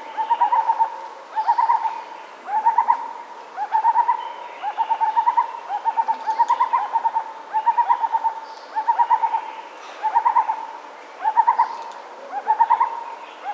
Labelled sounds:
Lineated Barbet (Psilopogon lineatus)